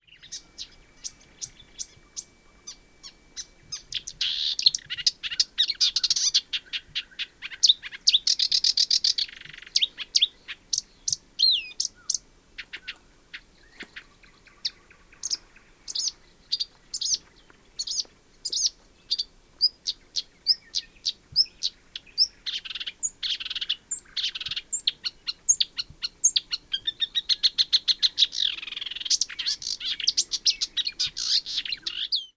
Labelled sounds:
Marsh Warbler (Acrocephalus palustris)
- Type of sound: song
- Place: Kinda Municipality, Östergötland County, Sweden
- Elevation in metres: 90
- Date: 2022-06-11 00:00